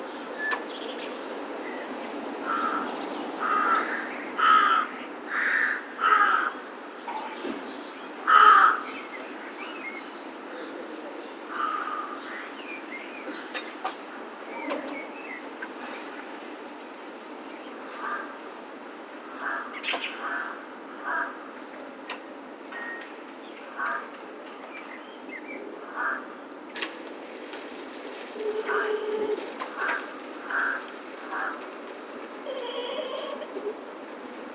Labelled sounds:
Rook (Corvus frugilegus)
- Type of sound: call
- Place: Augsburg, Vogelmauer 13, Germany
- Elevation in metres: 480
- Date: 2016-01-16 10:00
- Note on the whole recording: " call in flight" -- in city-habitat; on my balcony...to neighbors-gardens -- sound was trapped